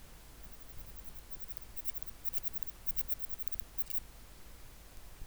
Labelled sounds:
Odontura stenoxypha
- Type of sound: calling song, female song
- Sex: female, male
- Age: adult
- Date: 2010-04-29 23:00
- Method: studio recording
- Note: original filename: ODAR1053.wav, original species name: Odontura arcuata, Weibchen in 10x10x10 Plastikkäfig, Männchen in großem Drosophila-Röhrchen mit UHER-Mikro